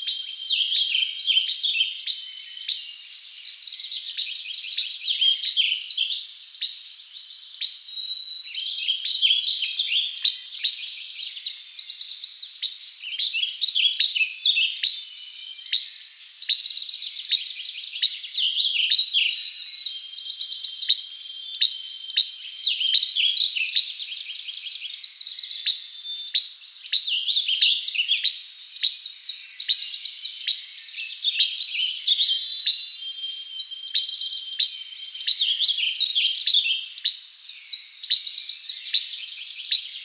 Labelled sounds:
Least Flycatcher (Empidonax minimus)
- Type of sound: song